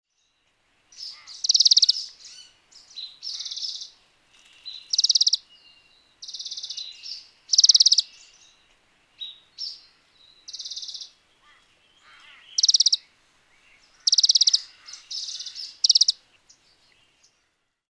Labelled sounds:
Ultramarine Flycatcher (Ficedula superciliaris)